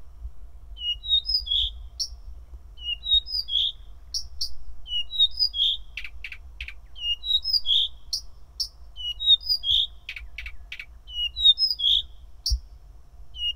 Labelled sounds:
Blyth's Reed Warbler (Acrocephalus dumetorum)